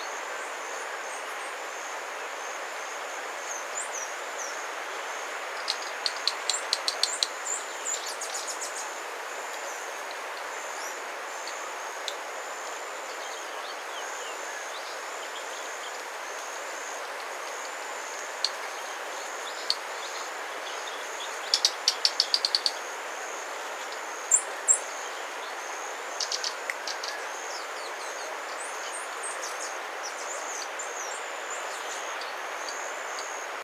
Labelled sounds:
Spot-throated Hummingbird (Thaumasius taczanowskii)